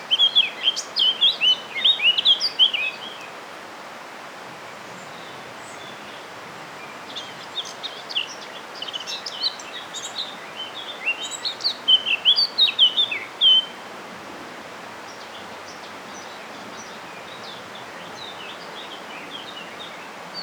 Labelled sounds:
Eurasian Blackcap (Sylvia atricapilla)
- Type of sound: song